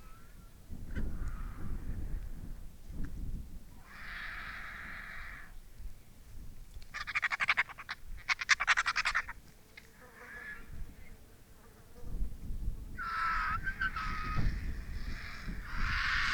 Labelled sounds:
Griffon Vulture (Gyps fulvus)
- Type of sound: call